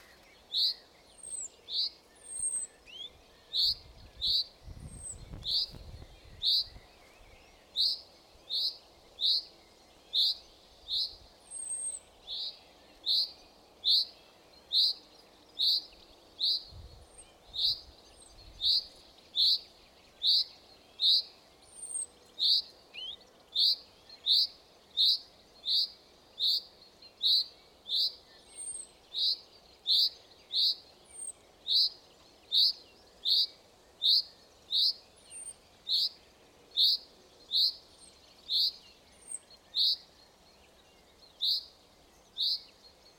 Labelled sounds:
Common Chaffinch (Fringilla coelebs)
- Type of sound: call
- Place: Galacho de Juslibol, Zaragoza, Aragón, Spain
- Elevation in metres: 200
- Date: 2019-04-03 17:00